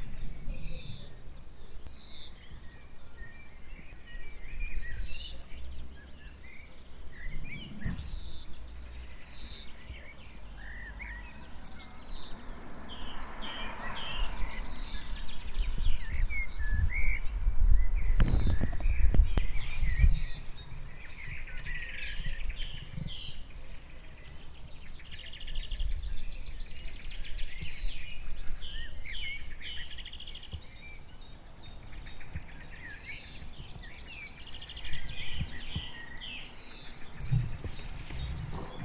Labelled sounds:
European Serin (Serinus serinus)
- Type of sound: song